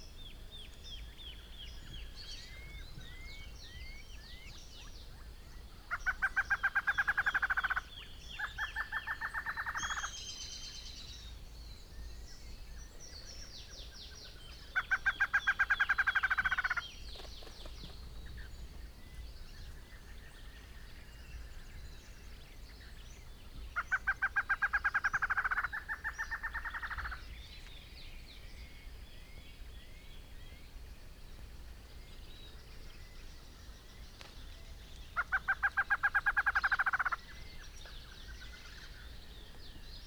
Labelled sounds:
Planalto Slaty Antshrike (Thamnophilus pelzelni)
- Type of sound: song